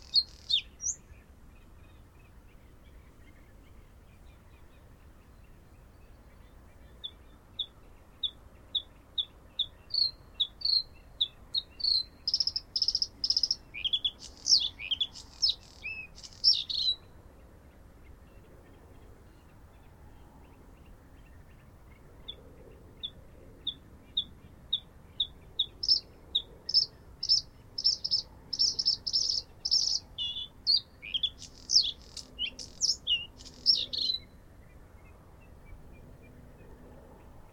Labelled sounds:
Bluethroat (Luscinia svecica)
- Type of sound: song